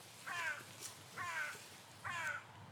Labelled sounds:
Carrion Crow (Corvus corone)
- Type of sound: call
- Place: Bobingen / Schwettinger -in Bayern, Germany
- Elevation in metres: 516
- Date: 2022-09-02